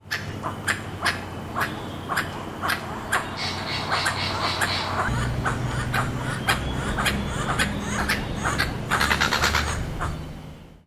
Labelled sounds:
White-throated Toucanet (Aulacorhynchus albivitta)
- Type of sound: song
- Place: La Mucuy, Sierra Nevada NP, Merida, Venezuela
- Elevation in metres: 1700